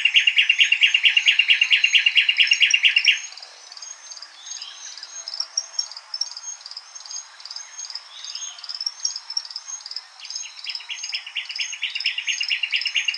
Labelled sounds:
Bangwa Forest Warbler (Bradypterus bangwaensis)
- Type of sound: song